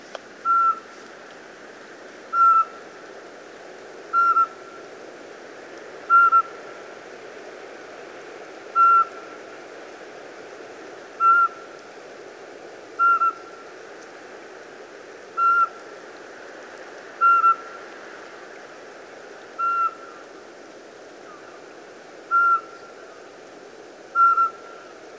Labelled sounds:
Eurasian Pygmy Owl (Glaucidium passerinum)
- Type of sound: call, song
- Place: Straumsbukta SNI, Norway
- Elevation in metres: 15
- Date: 2013-04-25 00:30
- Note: Sitting near river Tverrelva. H4n, Telinga PIP with small parabol ab 65 meter away from bird